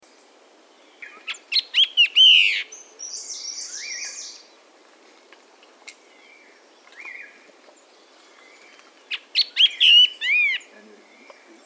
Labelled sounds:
Brown Parrotbill (Cholornis unicolor)
- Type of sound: song
- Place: Eaglenest Wildlife Sanctuary, Arunachal Pradesh, India
- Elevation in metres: 2700
- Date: 2013-04-25 08:38